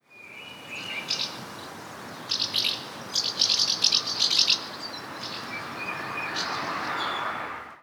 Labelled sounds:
Common House Martin (Delichon urbicum)
- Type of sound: flight call
- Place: Santa Maria, Mato Santo Espírito(near Tavira), Tavira, Faro, Portugal
- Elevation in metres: 30
- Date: 2020-05-04 08:55